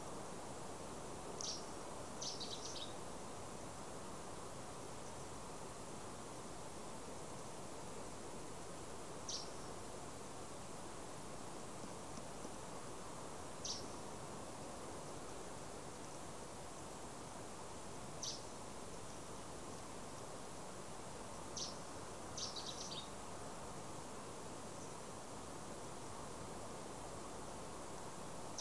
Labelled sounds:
Cetti's Warbler (Cettia cetti)
- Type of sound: song